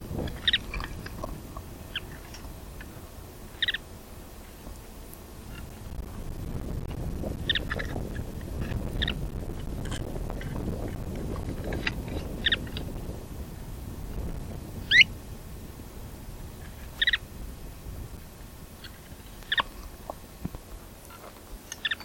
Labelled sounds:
Lesser Sand Plover (Charadrius mongolus)
- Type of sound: call
- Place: Haixi, Qinghai, China
- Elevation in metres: 3300
- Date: 2014-07-03 16:30